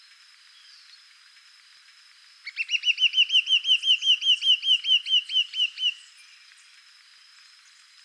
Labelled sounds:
Yellow-cheeked Becard (Pachyramphus xanthogenys)
- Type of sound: song
- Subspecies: xanthogenys
- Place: La Chonta (near Pucabamba), Chinchipe, Zamora Chinchipe, Ecuador
- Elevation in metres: 1200
- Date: 2021-07-18 07:30